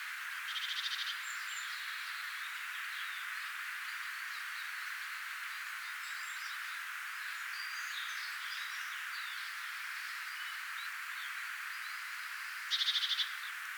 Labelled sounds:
Great Tit (Parus major)
- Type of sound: song
- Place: Rechka Mishiha village at Baikal Ringing Station, Tankhoy, Irkutsk, Russian Federation
- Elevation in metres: 461
- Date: 2018-05-26 05:51